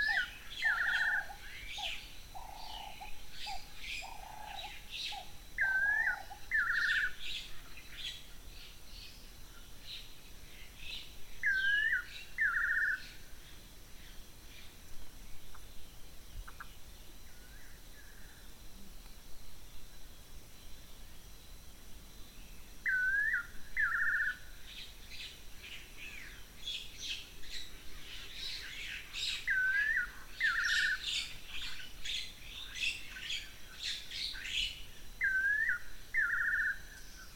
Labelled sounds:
Black-shouldered Nightjar (Caprimulgus nigriscapularis)
- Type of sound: song